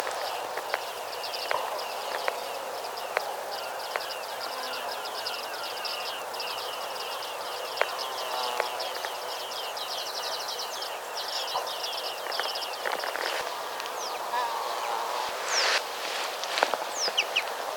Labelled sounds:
Bearded Reedling (Panurus biarmicus)
- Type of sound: flight call
- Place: Bonchurch Down, nr Ventnor, Isle of Wight, England, United Kingdom
- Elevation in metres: 220
- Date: 2023-10-22 10:13